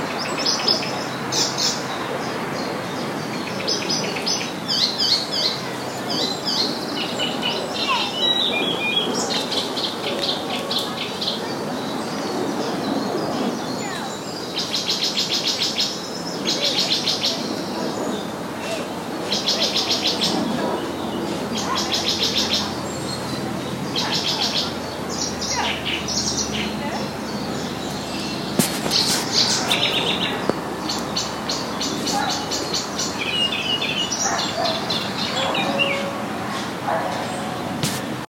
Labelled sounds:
Icterine Warbler (Hippolais icterina)
- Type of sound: song